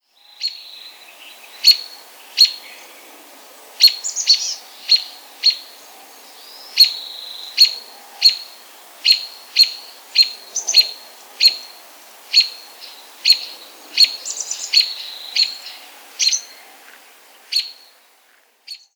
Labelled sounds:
American Robin (Turdus migratorius)
- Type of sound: call
- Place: San Mateo, San Mateo County, California, United States
- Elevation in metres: 100
- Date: 1995-05-21
- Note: These recordings from 1993 and 1995 were my first recordings. I was using a 12 inch wooden salad bowl as a parabola with a clip on microphone using a AIWA stereo recorder/player. I recently found the cassettes in the garage. Recorded in the morning